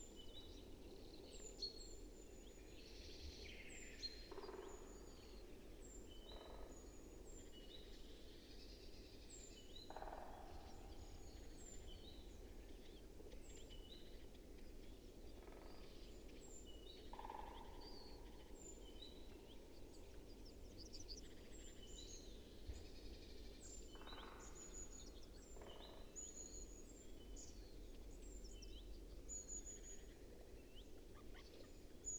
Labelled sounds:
Great Spotted Woodpecker (Dendrocopos major)
- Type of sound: drumming